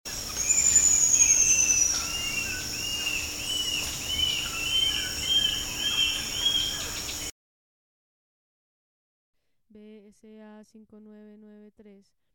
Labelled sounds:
Common Scale-backed Antbird (Willisornis poecilinotus)
- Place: PNN Chiribiquete, cunaré- Amú, Colombia
- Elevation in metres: 350
- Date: 2001-01-02